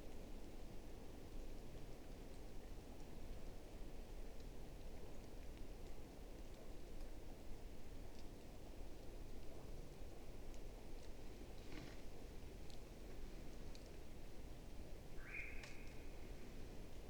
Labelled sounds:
European Nightjar (Caprimulgus europaeus)